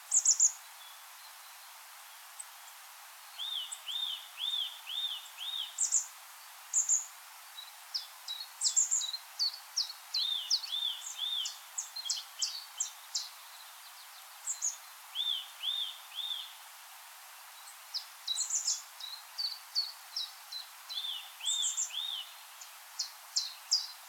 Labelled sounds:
Marsh Tit (Poecile palustris)